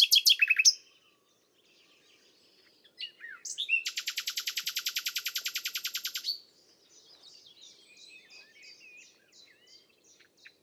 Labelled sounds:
Common Nightingale (Luscinia megarhynchos)
- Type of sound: song